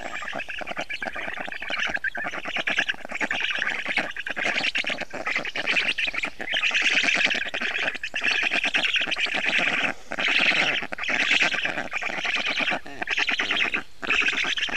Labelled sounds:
Black Stork (Ciconia nigra)